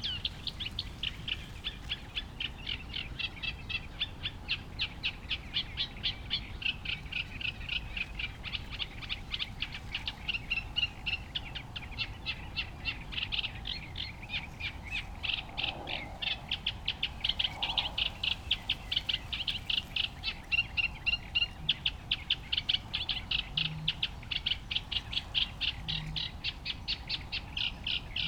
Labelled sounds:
Eurasian Reed Warbler (Acrocephalus scirpaceus)
- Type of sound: song